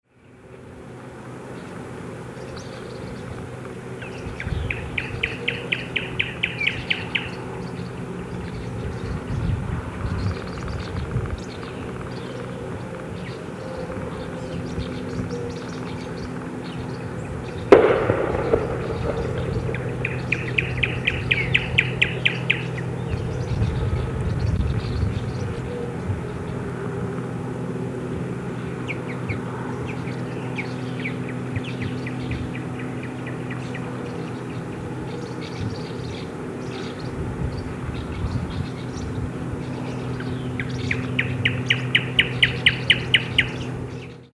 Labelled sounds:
Elegant Crescentchest (Melanopareia elegans)
- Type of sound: song
- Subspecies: elegans
- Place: Guayas: Cerro Blanco, Ecuador
- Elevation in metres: 50
- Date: 1996-12-25 10:15